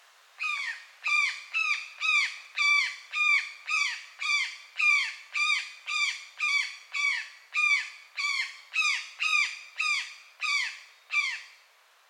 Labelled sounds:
Brown Jay (Psilorhinus morio)
- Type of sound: call
- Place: Calakmul, Campeche, Mexico
- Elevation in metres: 240
- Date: 2016-08-17 08:00